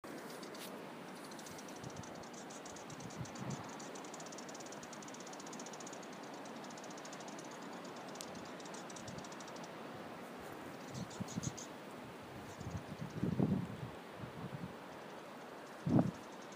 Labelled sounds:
Sardinian Warbler (Curruca melanocephala)
- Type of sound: alarm call
- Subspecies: melanocephala
- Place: Linosa, Sicily, Italy
- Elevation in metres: 40
- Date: 2017-10-25 11:00